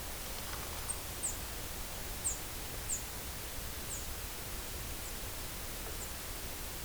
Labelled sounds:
Cirl Bunting (Emberiza cirlus)
- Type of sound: nocturnal flight call
- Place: Chanteix, Corrèze, Nouvelle-Aquitaine, France
- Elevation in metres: 400
- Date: 2020-04-04 00:05